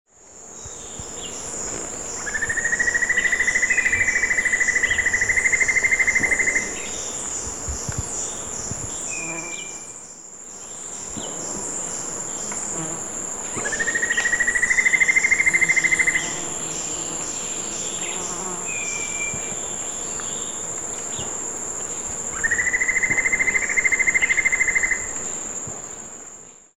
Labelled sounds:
White-necked Puffbird (Notharchus hyperrhynchus)
- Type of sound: song
- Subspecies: hyperrhynchus
- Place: Pichincha: Pedro Vicente de Maldonado, Ecuador
- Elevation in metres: 500